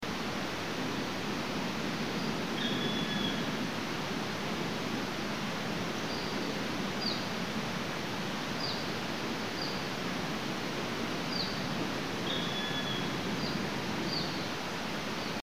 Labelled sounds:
Black Woodpecker (Dryocopus martius)
- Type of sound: call
- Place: İğneada Hamam Gölü, Demirköy, Kırklareli, Turkey
- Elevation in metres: 20
- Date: 2020-08-30 08:00